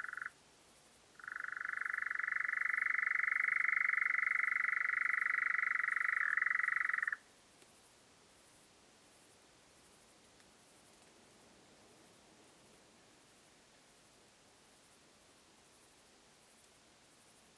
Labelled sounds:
European Nightjar (Caprimulgus europaeus)